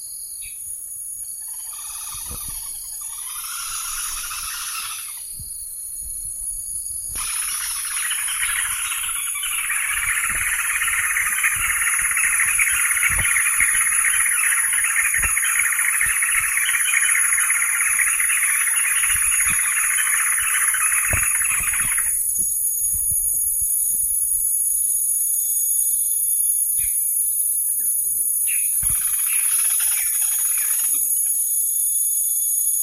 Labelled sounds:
White-headed Wood Hoopoe (Phoeniculus bollei)
- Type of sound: call
- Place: Nyungwe NP, Rwanda
- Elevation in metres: 2400
- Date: 2014-09-02 12:30